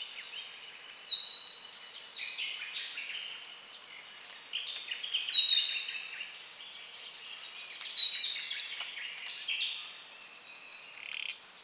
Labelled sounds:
Scarlet Myzomela (Myzomela sanguinolenta)
- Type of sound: song